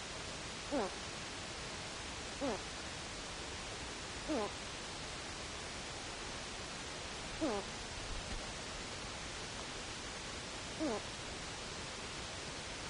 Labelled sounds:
Spruce Grouse (Canachites canadensis)